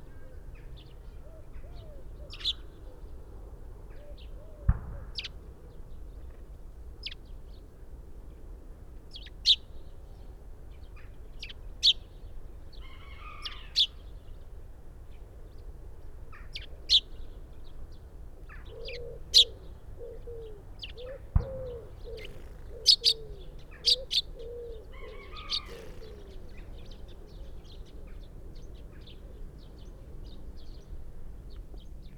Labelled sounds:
Eurasian Tree Sparrow (Passer montanus)
- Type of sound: call